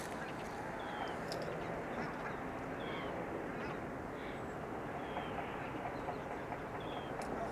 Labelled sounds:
Dunlin (Calidris alpina)
- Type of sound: flight call
- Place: Wijk bij Duurstede, Wijk bij Duurstede, Utrecht, Netherlands
- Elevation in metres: 4
- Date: 2019-10-30 8:10